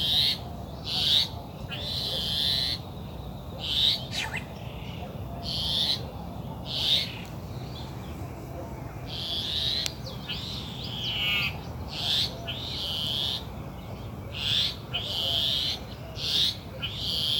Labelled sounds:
Shining Flycatcher (Myiagra alecto)